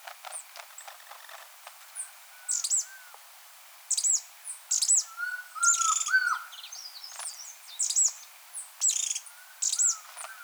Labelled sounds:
Unstreaked Tit-Tyrant (Uromyias agraphia)
- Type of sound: call
- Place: Cresta San Lorenzo, Amazonas, Peru
- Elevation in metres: 3100
- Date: 2023-03-08 10:30
- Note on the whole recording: Various calls of a group of birds in a mixed flock